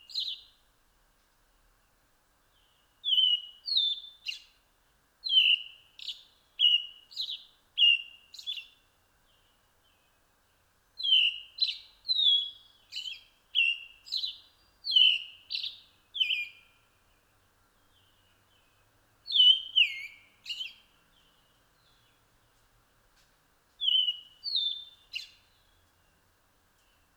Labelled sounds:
American Robin (Turdus migratorius)
- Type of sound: song